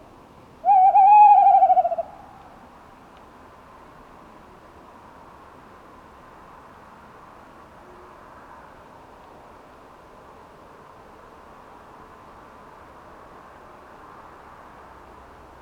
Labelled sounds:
Tawny Owl (Strix aluco)
- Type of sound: song